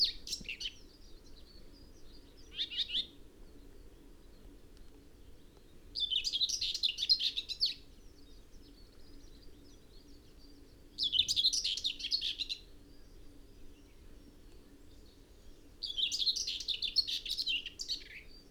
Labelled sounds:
Common Whitethroat (Curruca communis)
- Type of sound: song
- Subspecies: communis
- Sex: male
- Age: adult
- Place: Ryedale District, (near Helperthorpe), North Yorkshire, England, United Kingdom
- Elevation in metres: 80
- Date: 2020-07-19 06:28